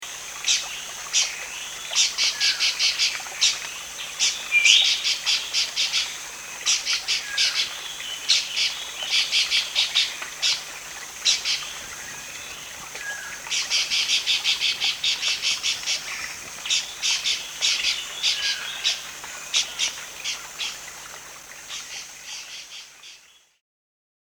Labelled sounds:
Horsfield's Babbler (Malacocincla sepiaria)
- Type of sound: alarm call
- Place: Danum Valley, Sabah, Borneo, Malaysia
- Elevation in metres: 240